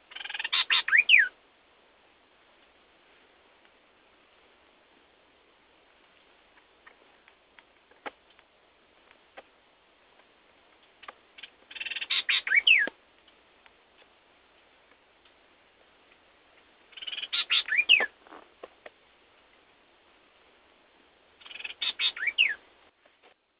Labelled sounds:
Marsh Babbler (Pellorneum palustre)
- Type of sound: song